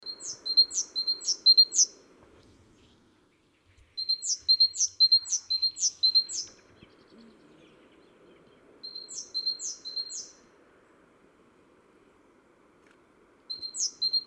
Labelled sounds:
Great Tit (Parus major)
- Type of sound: song
- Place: Stange, Hedmark, Norway
- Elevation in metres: 150
- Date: 2020-03-12 09:36